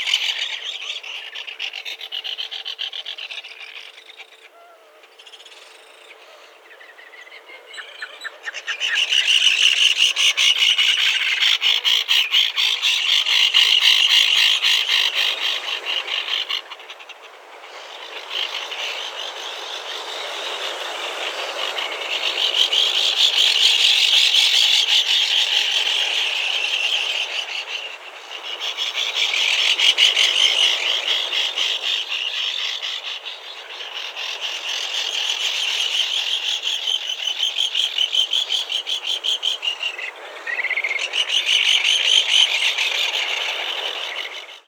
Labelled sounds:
Least Auklet (Aethia pusilla)
- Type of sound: call